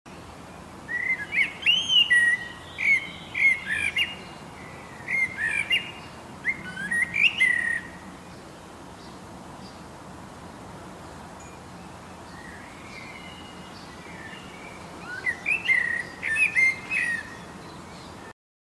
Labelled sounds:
Common Blackbird (Turdus merula)
- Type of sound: song
- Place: Saarpfalz Kreis (near Sankt Ingbert), Saarland, Germany
- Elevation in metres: 280
- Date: 2016-07-03 15:36